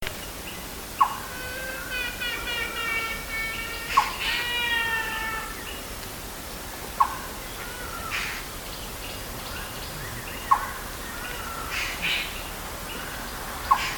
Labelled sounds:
Green Barbet (Stactolaema olivacea)
- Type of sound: call
- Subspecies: woodwardi
- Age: adult
- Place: Ngoye Forest Reserve, KwaZulu-Natal, South Africa
- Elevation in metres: 420
- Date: 2019-11-13 16:30
- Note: An adult calling from a dense leafy canopy in response to playback